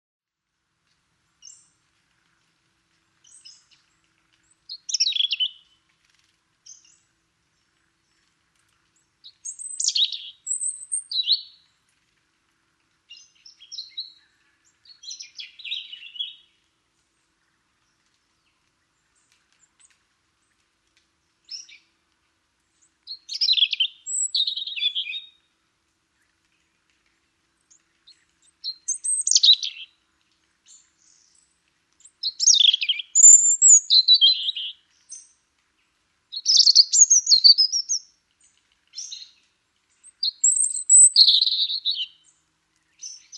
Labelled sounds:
European Robin (Erithacus rubecula)
- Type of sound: call, song
- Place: Kalmthoutse Heide, Antwerpen, Belgium
- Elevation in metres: 20
- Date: 2021-10-08 08:30